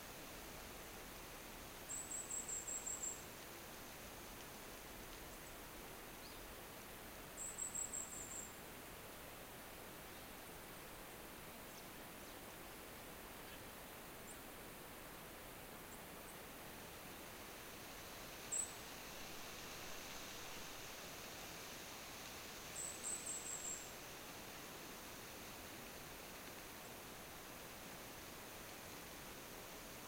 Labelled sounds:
Goldcrest (Regulus regulus)
- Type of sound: call
- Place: Dubrava, Brescki rajon, Brest Region, Belarus
- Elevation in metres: 160
- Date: 2021-09-29 07:22